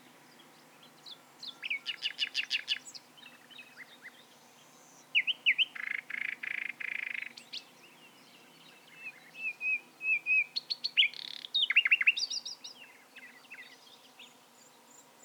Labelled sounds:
Common Nightingale (Luscinia megarhynchos)
- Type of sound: song